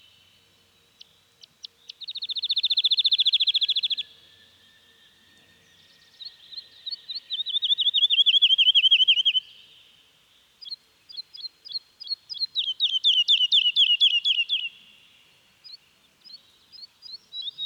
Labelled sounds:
Woodlark (Lullula arborea)
- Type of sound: song
- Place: Garkalnes pagasts, Latvia
- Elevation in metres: 10
- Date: 2008-05-16 09:40
- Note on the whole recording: Sings from the ground